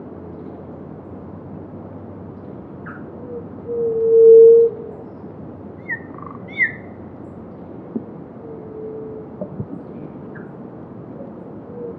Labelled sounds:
White-tipped Dove (Leptotila verreauxi)
- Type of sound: song
- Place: Santuario Bosque de Niebla, Mexico
- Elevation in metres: 1400
- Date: 2016-08-05 08:00
- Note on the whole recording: Understory of second growth forest. Code: HAYA052778Leptotila_Melanotis